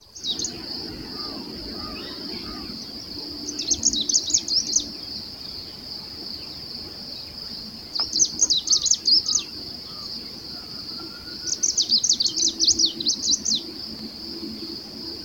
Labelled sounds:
Greenish Warbler (Phylloscopus trochiloides)
- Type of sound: call, song
- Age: adult
- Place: Chauma Farah, Mathura, Uttar Pradesh, India
- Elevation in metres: 170
- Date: 2021-10-23 07:00